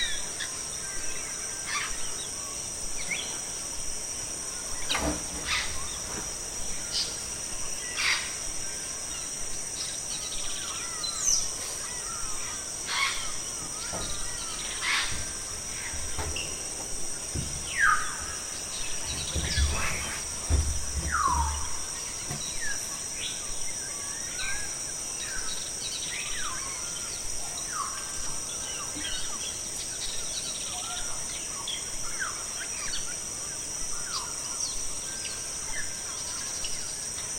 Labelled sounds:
Grey Parrot (Psittacus erithacus)
- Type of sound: song